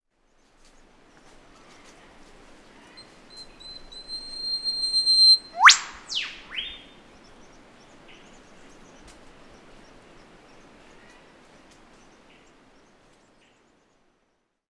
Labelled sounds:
Eastern Whipbird (Psophodes olivaceus)
- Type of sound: song
- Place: Mt. Lewis, Julatten, Queensland, Australia
- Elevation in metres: 1000
- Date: 2011-07-24 06:30